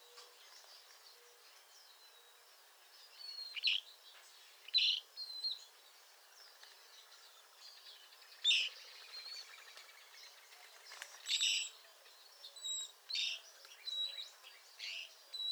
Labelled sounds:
Northern Beardless Tyrannulet (Camptostoma imberbe)